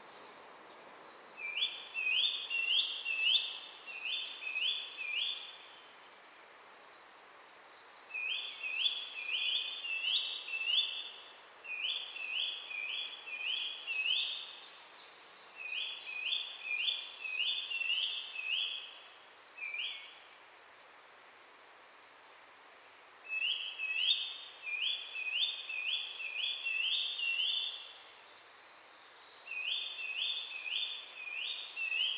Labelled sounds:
Eurasian Nuthatch (Sitta europaea)
- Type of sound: call